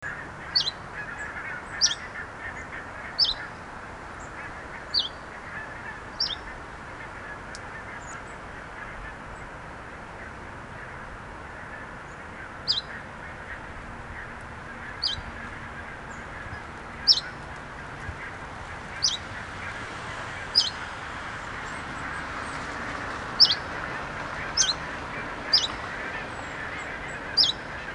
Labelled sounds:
Common Chiffchaff (Phylloscopus collybita)
- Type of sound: call
- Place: Espoo, Helsinki, Uusimaa, Finland
- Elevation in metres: 10
- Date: 2011-09-19 07:10